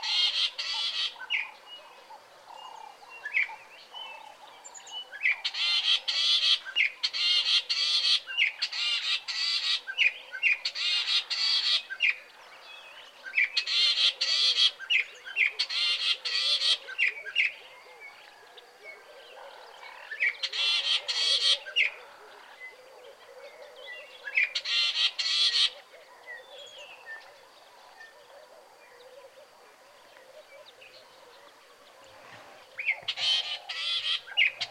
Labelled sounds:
Southern Fiscal (Lanius collaris)